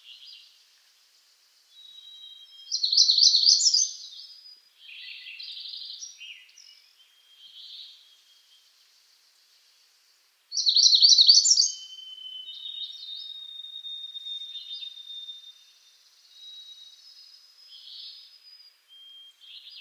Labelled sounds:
Magnolia Warbler (Setophaga magnolia)
- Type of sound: song